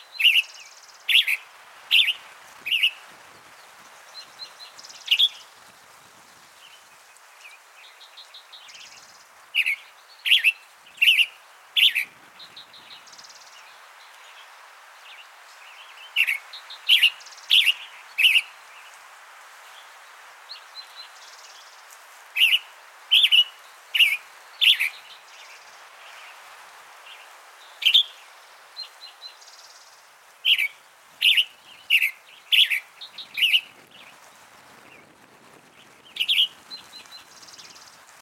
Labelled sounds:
Western Tanager (Piranga ludoviciana)